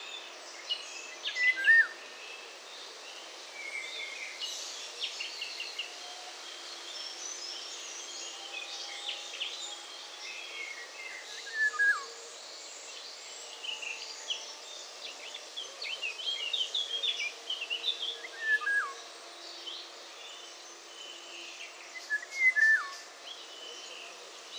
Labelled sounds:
Eurasian Golden Oriole (Oriolus oriolus)
- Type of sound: song
- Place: Arrondissement de Prades (near Ille-sur-Têt), Pyrénées-Orientales, Occitanie, left bank of the Têt, France
- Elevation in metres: 130
- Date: 2022-05-12 14:17